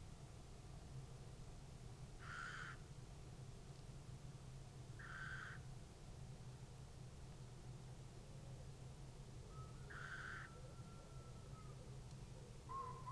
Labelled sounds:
Little Owl (Athene noctua)
- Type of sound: call